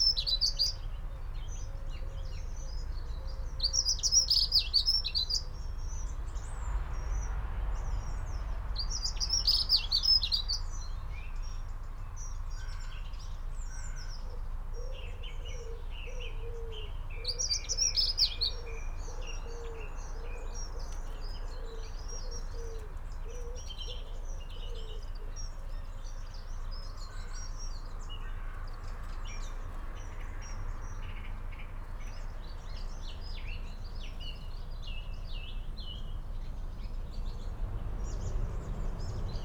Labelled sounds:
Dunnock (Prunella modularis)
- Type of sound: song